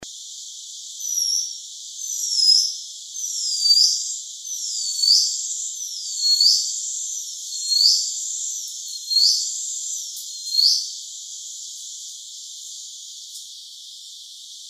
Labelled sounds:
Brazilian Laniisoma (Laniisoma elegans)
- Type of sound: song
- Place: Reserva Ecológica de Guapiaçu, RJ, Brazil
- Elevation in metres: 600
- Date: 2007-11-29 13:30